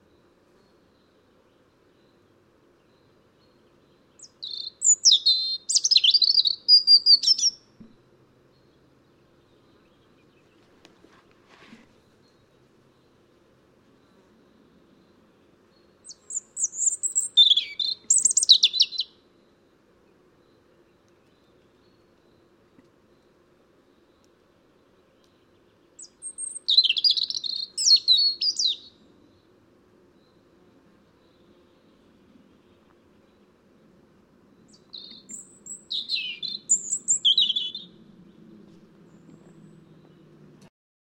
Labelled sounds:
European Robin (Erithacus rubecula)
- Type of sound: song